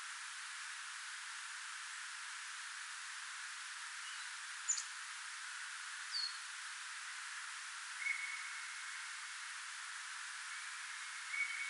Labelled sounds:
Coal Tit (Periparus ater)
- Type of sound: call